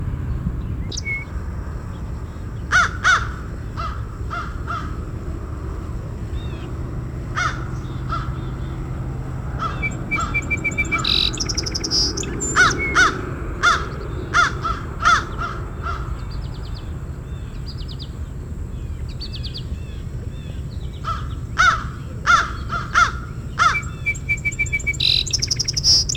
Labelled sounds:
Song Sparrow (Melospiza melodia)
- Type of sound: song
- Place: Chatham, Barnstable County, Massachusetts, United States
- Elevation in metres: 10
- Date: 2001-08-09
- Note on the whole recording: Song sparrow soundscape ..? not filtered ... parabolic ... downloaded as mono ... noisy background